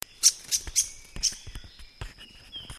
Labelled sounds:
Chestnut-crowned Gnateater (Conopophaga castaneiceps)
- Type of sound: Alarm call
- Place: Santa Cecilia, Serrania de San Lucas, Colombia
- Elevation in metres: 1550
- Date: 2010-01-09 09:00
- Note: Sounds of bird being released from netting